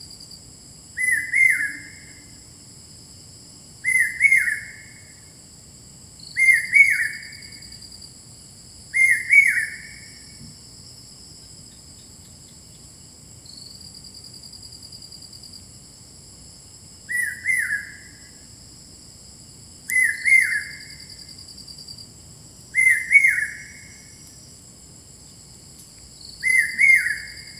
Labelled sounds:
Common Hawk-Cuckoo (Hierococcyx varius)
- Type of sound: call